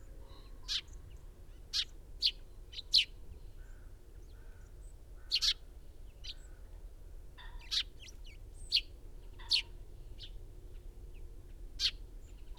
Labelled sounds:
Eurasian Tree Sparrow (Passer montanus)
- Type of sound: call